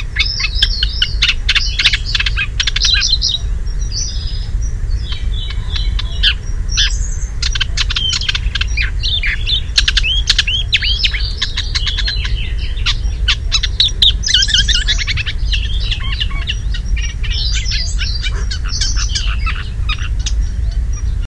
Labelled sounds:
Thick-billed Warbler (Arundinax aedon)
- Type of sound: song